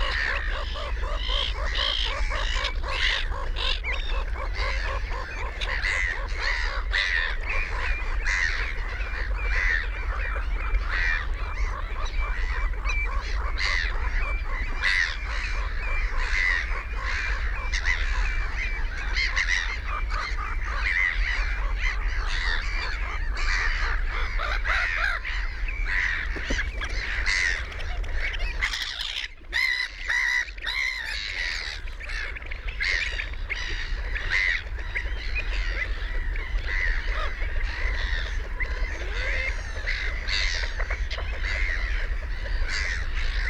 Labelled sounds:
Black-headed Gull (Chroicocephalus ridibundus)